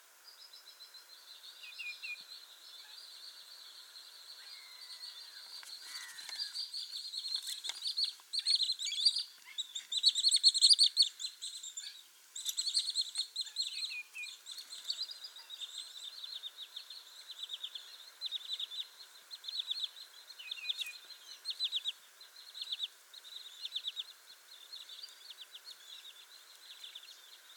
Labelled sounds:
Wood Sandpiper (Tringa glareola)
- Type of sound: flight call
- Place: La Capelière, Camargue, France
- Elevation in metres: 0
- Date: 2020-09-01 16:30